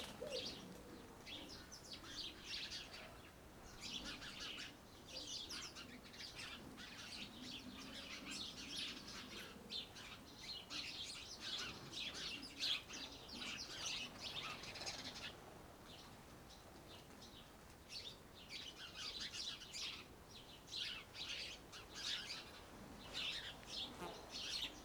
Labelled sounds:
House Sparrow (Passer domesticus)
- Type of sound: call